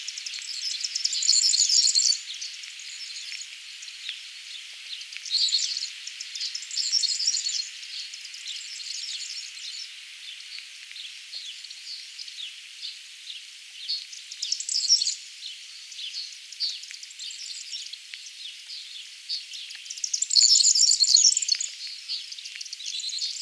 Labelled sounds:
Corn Bunting (Emberiza calandra)
- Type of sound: song
- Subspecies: calandra
- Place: Havelland (near Schönwalde-Glien), Brandenburg, Germany
- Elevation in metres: 30
- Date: 2019-03-10 14:30
- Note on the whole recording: song of several birds in a late winter flock of corn buntings